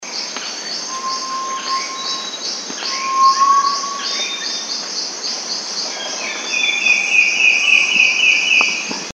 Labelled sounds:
White-throated Tinamou (Tinamus guttatus)
- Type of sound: song
- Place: Shiripuno Amazon Lodge, Huaorani reserve, border of Orellana and Pastaza, Ecuador
- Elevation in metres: 220
- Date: 2007-05-08 07:53